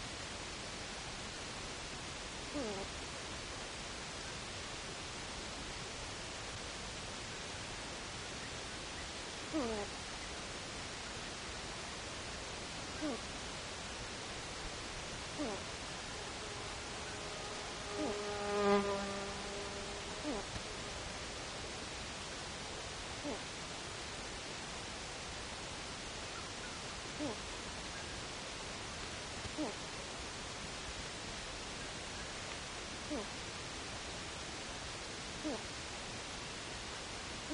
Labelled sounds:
Spruce Grouse (Canachites canadensis)